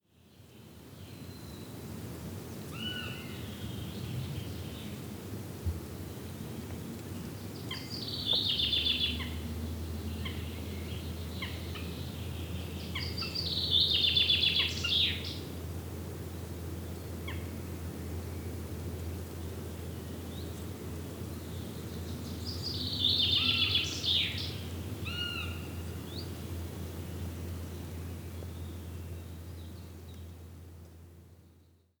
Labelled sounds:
Northern Goshawk (Accipiter gentilis)
- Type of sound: call, single-note call, wailing call
- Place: Naturpark Stromberg-Heuchelberg, Baden-Württemberg, Germany
- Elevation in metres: 400
- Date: 2020-04-11 16:13
- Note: Wailing call and single-note call (also two-syllable). Unattended recording from frequently used forest track in mixed forest. High-pass filter 75 Hz 48 dB. Extract of XC602224. Equipment: Sony PCM-D100. Not exact location due to conservation